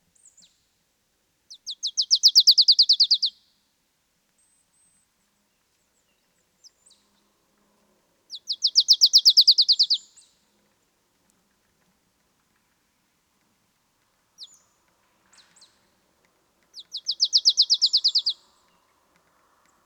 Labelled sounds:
Marsh Tit (Poecile palustris)
- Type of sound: song
- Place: Valles pagasts, Latvia
- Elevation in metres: 50
- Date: 2006-03-24 06:47